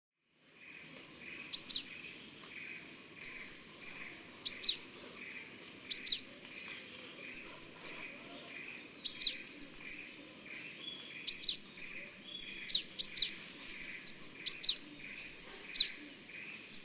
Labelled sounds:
Van Hasselt's Sunbird (Leptocoma brasiliana)
- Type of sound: song
- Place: Rainforest Discovery Center, Sepilok, Sabah, Borneo, Malaysia
- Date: 2017-02-11 07:45